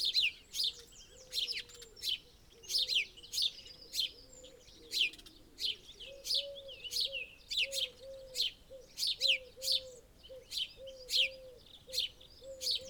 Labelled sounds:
House Sparrow (Passer domesticus)
- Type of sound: call